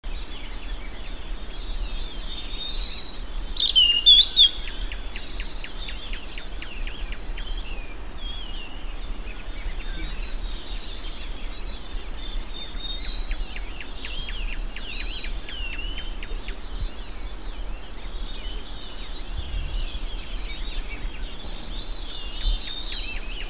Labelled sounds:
Andean Slaty Thrush (Turdus nigriceps)
- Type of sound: song
- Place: Quebrada Shambo, Zona Reservada Laquipampa, Ferrenafe, Lambayeque, Peru
- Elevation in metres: 1400
- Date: 2006-02-16 7:02